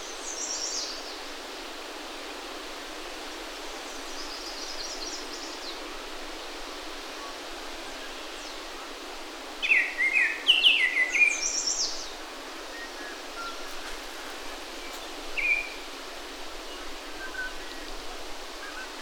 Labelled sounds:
Baltimore Oriole (Icterus galbula)
- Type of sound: song